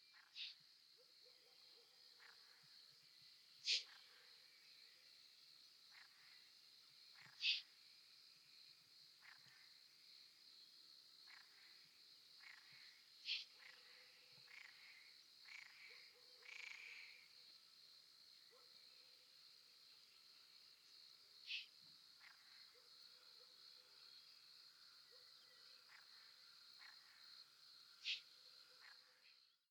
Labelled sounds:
Eurasian Eagle-Owl (Bubo bubo)
- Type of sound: begging call